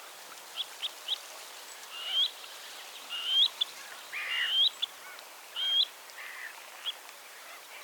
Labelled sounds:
Black-necked Grebe (Podiceps nigricollis)
- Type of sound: call
- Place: De Zoom - Kalmthoutse Heide (near Essen), Antwerpen, Vlaanderen, Belgium
- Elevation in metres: 20
- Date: 2019-05-31 00:00